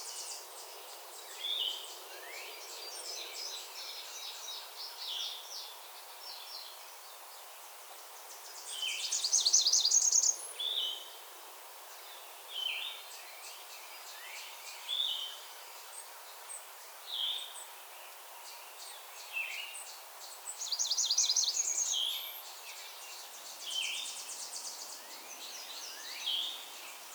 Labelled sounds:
Blackburnian Warbler (Setophaga fusca)
- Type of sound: song